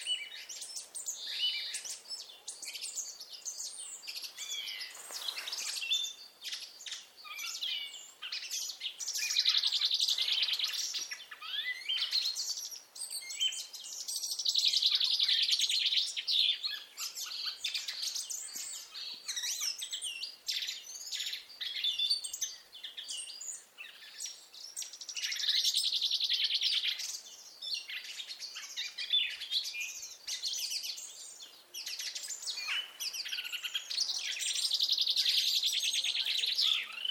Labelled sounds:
Song Thrush (Turdus philomelos)
- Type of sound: song